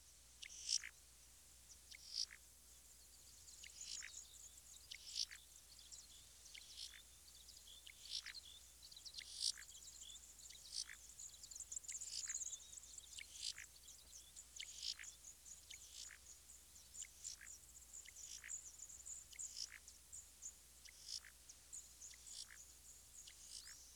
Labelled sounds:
Croaking Cisticola (Cisticola natalensis)
- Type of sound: song
- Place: Udu Dam, Nyanga, Zimbabwe
- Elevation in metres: 1700
- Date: 1977-01-11 07:00